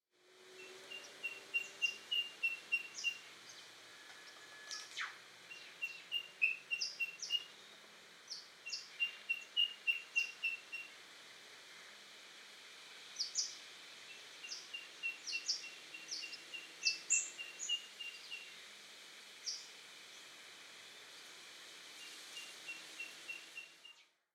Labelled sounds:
Eastern Yellow Robin (Eopsaltria australis)
- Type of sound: song
- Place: Barren Grounds, New South Wales, Australia
- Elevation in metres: 600
- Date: 2013-11-09 08:30
- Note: Short piping song